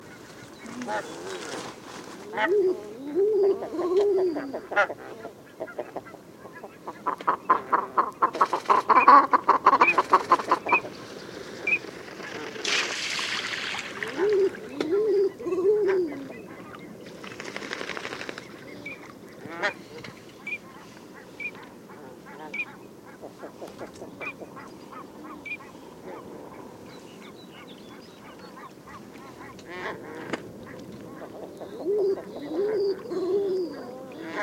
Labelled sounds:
King Eider (Somateria spectabilis)
- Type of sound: call, song
- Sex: female, male
- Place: Longyearbyen, Svalbard, Norway
- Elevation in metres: 20
- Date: 2018-05-28 05:00
- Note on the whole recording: Zoom F4 Telinga MKII Stereo. Pair displaying, male dominant in this recording, distance ab. 20 mtrs. Eur. teal in background